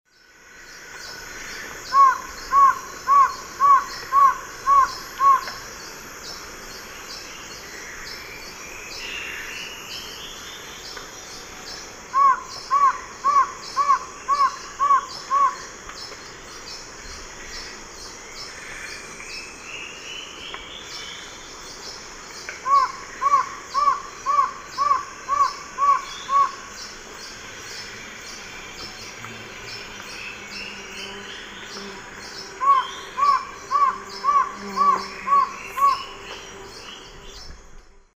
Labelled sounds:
White-shouldered Antshrike (Thamnophilus aethiops)
- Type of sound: song
- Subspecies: aethiops
- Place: Sucumbíos: 'Sacha Lodge', n bank Río Napo, Ecuador
- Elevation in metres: 220